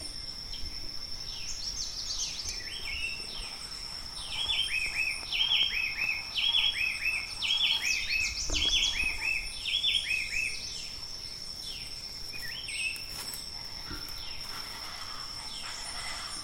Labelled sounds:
White-breasted Wood Wren (Henicorhina leucosticta)
- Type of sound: song
- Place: Guaduas, Cundinamarca, Colombia
- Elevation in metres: 1400
- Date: 2017-02-12 06:30
- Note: Tentatively I identified this recording as H. leucosticta. One individual was heard on forest interior in secondary vegetation at a small forest fragment. I only mist netted Henicorhina leucosticta in these forests, but can not be excluded H. leucoprhys. Recording distance was 8 meters aproximately